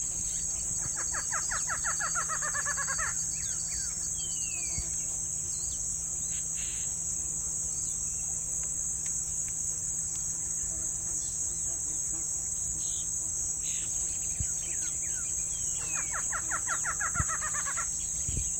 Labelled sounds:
Barred Antshrike (Thamnophilus doliatus)
- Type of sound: song
- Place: Ecuador Sani lodge, Napo, Ecuador
- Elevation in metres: 200
- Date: 2006-11-28 8:00